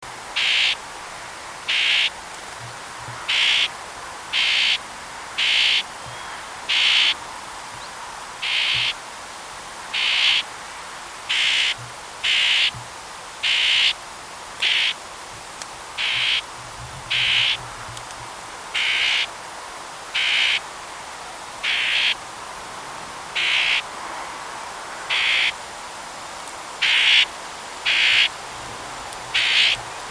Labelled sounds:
Common Whitethroat (Curruca communis)
- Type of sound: alarm call
- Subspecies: communis
- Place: Wanstead Flats, London, United Kingdom
- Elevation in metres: 18
- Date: 2009-07-12 08:45